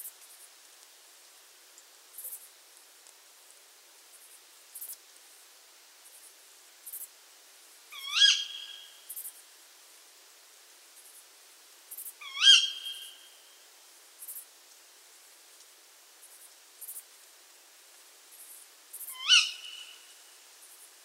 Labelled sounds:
Tawny Owl (Strix aluco)
- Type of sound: call